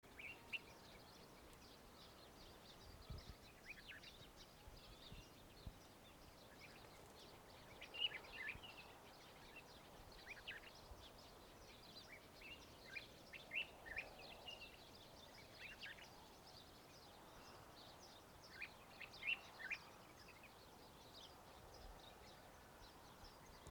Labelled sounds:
White-spectacled Bulbul (Pycnonotus xanthopygos)
- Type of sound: call
- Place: Madinatal Umran, Al Ahsa, Eastern Province, Saudi Arabia
- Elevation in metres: 130
- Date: 2021-04-02 07:30